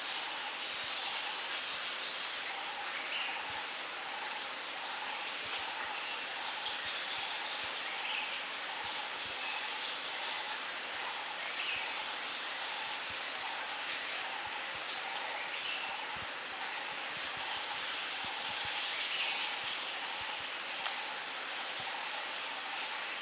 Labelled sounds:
Pale-legged Leaf Warbler (Phylloscopus tenellipes)
- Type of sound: call
- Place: Ban Krang, KM 15-18, Kaeng Krachan NP, Phetchaburi, Thailand
- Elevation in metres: 320
- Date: 2014-03-14 09:45
- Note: One in middle storey of more open forest behind streambed area